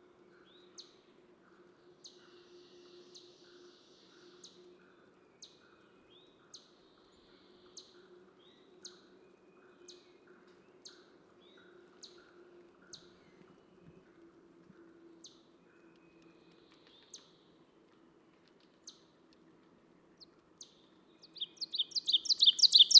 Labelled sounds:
Ovenbird (Seiurus aurocapilla)
- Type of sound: song